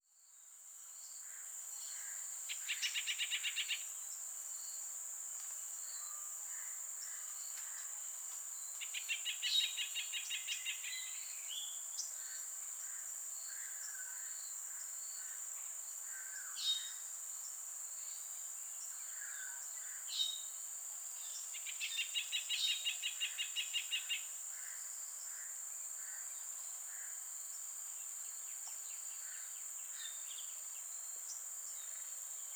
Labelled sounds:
Pied Triller (Lalage nigra)
- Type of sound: song
- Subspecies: striga
- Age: adult
- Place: Singapore Kranji Marshes, Singapore
- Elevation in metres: 0
- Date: 2023-04-29 12:30